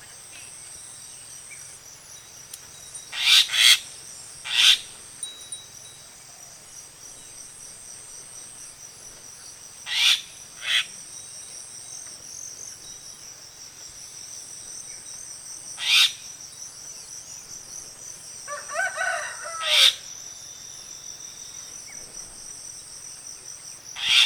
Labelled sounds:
Vinous-breasted Starling (Acridotheres burmannicus)